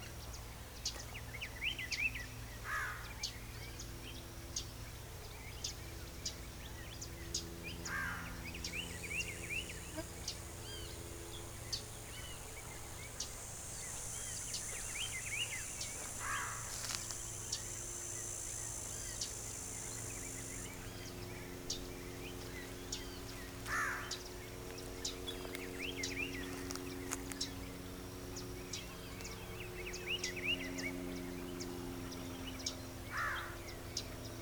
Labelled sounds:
Barred Antshrike (Thamnophilus doliatus)
- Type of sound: call
- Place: La Paz, Departamento de La Paz, Honduras
- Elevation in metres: 600
- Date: 2023-03-11 10:30